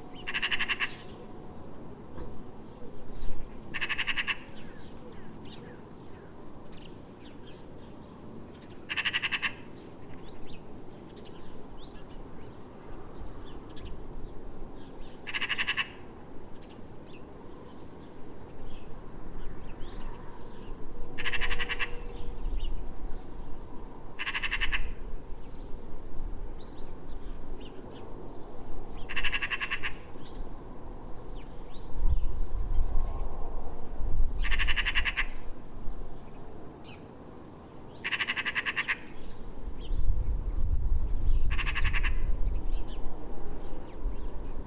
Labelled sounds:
Eurasian Magpie (Pica pica)
- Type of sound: call